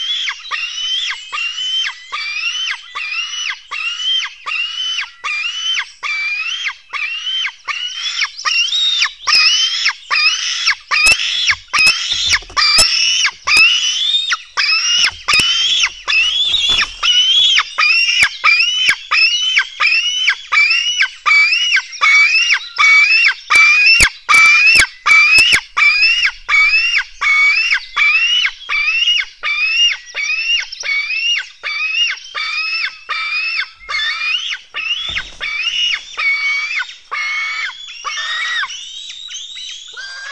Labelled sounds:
White-tailed Eagle (Haliaeetus albicilla)
- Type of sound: begging call